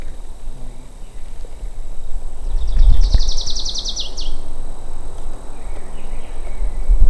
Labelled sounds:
Grace's Warbler (Setophaga graciae)
- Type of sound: song
- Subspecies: remota
- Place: Lagos de Montebello, Chiapas, Mexico
- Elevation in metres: 1600
- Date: 2007-06-15 10:30